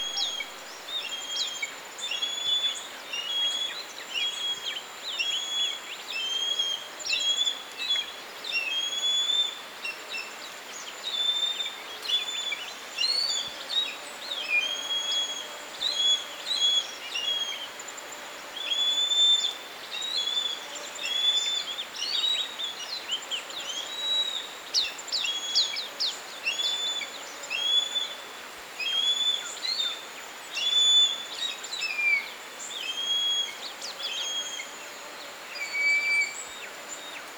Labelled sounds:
Flores Hawk-Eagle (Nisaetus floris)
- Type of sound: call
- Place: Mainang, Alor, Indonesia
- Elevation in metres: 700
- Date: 2010-01-10 10:30
- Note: Probably 3-4 km north of Mainang, along the sealed Kalabahi Mainang road. Bird was calling from very steep slopes below road - possibly had a nest and attending young birds (assumption only, as I could not see the bird clearly). Bird not thought to have been seen. May be the first recording of Flores Hawk eagle